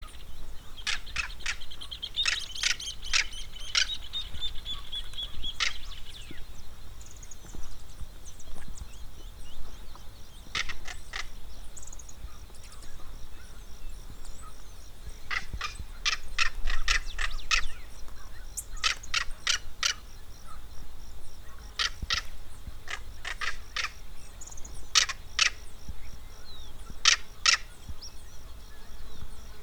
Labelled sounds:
Crested Caracara (Caracara plancus)
- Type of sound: alarm call
- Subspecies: plancus
- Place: Reserva Biológica do Mato Grande - Arroio Grande, Rio Grande do Sul, Brazil
- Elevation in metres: 10
- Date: 2009-01-05 12:00